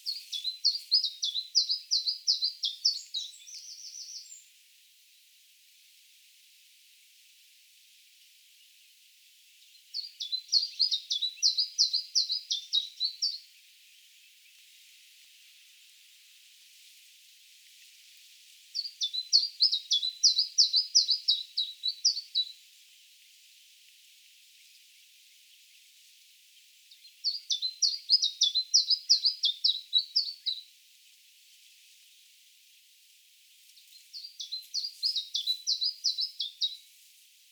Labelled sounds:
Common Chiffchaff (Phylloscopus collybita)
- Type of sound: song